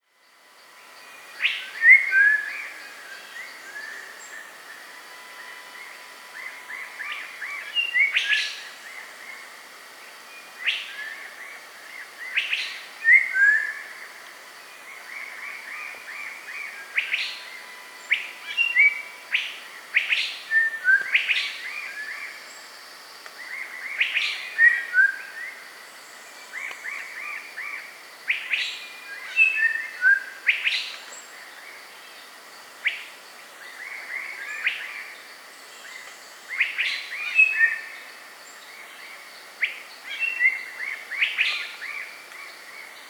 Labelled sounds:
Philippine Fairy-bluebird (Irena cyanogastra)
- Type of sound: imitation, song
- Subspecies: cyanogastra
- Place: Calanasan - Claveria Road, Claveria, Cagayan Valley, Philippines
- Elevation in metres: 500
- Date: 2024-03-25 10:27
- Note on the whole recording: Roadside at eye level with canopy of mature forest; Same individuals as XC896311, XC896313, XC896314